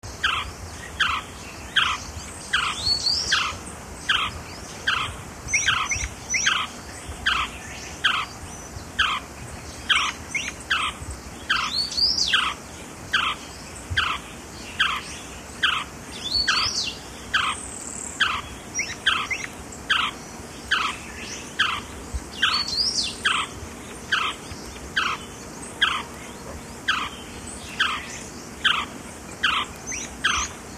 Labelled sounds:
Puna Tapaculo (Scytalopus simonsi)
- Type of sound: song
- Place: Cochabamba: between Cerro Pucar Pata and Cerro Khora Pampa, Ayopaya range, Bolivia
- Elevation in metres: 3400
- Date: 1997-10-21 5:50
- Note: Ref: NK CLXVIB 247-284